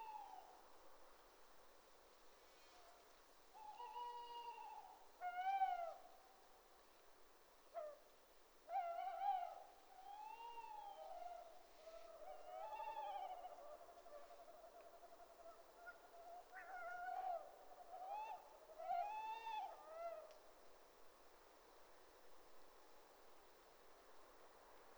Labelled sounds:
Tawny Owl (Strix aluco)